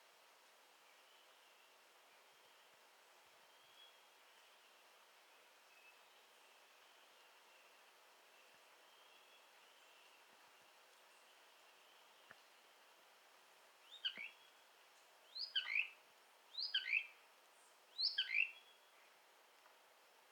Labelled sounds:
Blue-crowned Manakin (Lepidothrix coronata)
- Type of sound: call